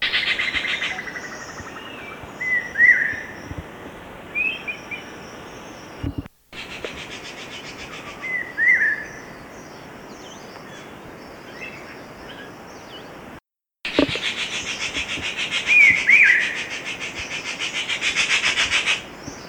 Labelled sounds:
Large Hawk-Cuckoo (Hierococcyx sparverioides)
- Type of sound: song
- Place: Bach Ma National Park, Vietnam
- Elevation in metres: 1000
- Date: 2000-04-27